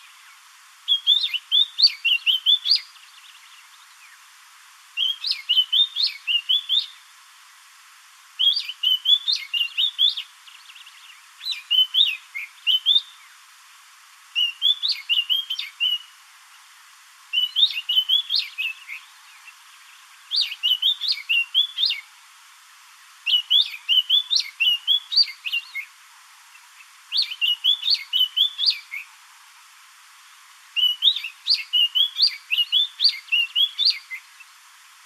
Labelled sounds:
White-browed Scrub Robin (Cercotrichas leucophrys)
- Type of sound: song